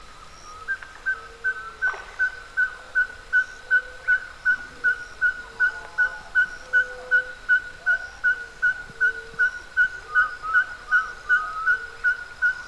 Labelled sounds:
Ferruginous Pygmy Owl (Glaucidium brasilianum)
- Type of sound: ID certainty 100%. (Archiv. tape 378 side B track 11 seq. A)